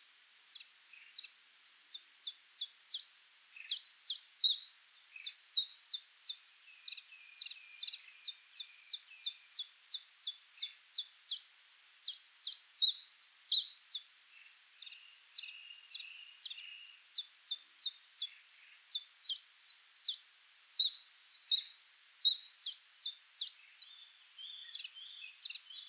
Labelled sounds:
Common Chiffchaff (Phylloscopus collybita)
- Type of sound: song